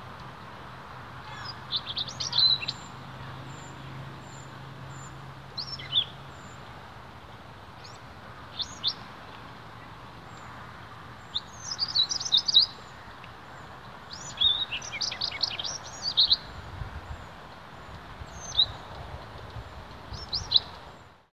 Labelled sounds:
Bewick's Wren (Thryomanes bewickii)
- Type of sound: song